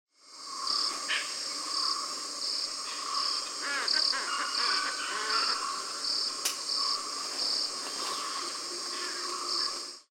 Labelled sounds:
Grey Junglefowl (Gallus sonneratii)
- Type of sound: call
- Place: Periyar Tiger Reserve--Thekkady, Idukki County, Kerala, India
- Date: 2017-04-13 9:00
- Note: Soft contact calls